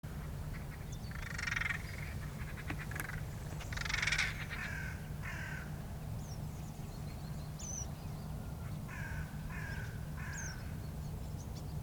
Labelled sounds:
Hooded Crow (Corvus cornix)
- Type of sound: aggressive shout on hawk
- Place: Zvenigovsky District, Mari El Republic, Russian Federation
- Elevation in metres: 70
- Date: 2013-09-13 08:30